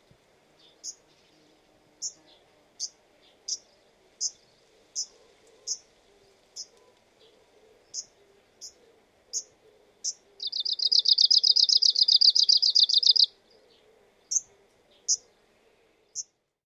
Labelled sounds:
Arctic Warbler (Phylloscopus borealis)